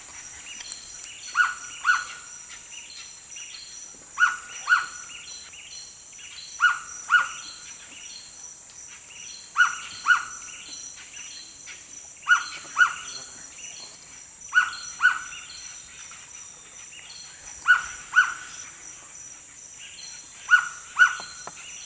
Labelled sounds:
Hooded Pitta (Pitta sordida)
- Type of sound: song